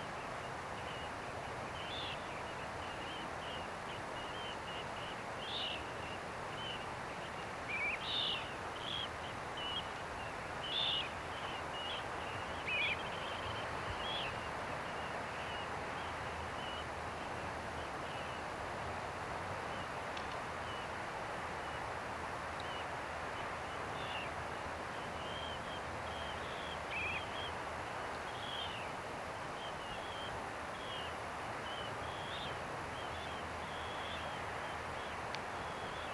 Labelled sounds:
Common Ringed Plover (Charadrius hiaticula)